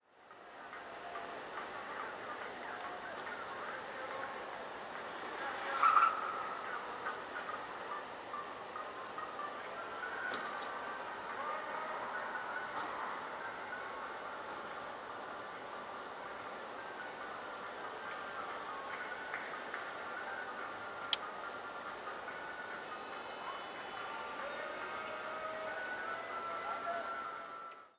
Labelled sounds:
Spotted Flycatcher (Muscicapa striata)
- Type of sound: nocturnal flight call
- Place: Tarnos, Landes, Nouvelle-Aquitaine, France
- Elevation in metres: 40
- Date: 2020-08-23 02:29
- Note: Filters used : high pass filter : 1500 kHz - 12 dB, amplify : 15dB, fade in, fade out